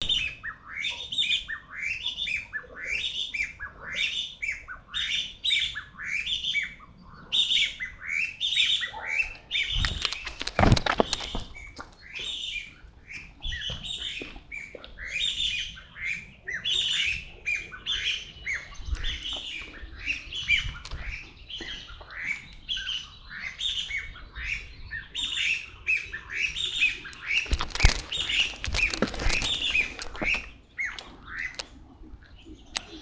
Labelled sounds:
Chinese Bamboo Partridge (Bambusicola thoracicus)
- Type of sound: call
- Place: Guang Zhou Shi, Guang Dong Sheng, China
- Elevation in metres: 300
- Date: 2019-03-20 10:30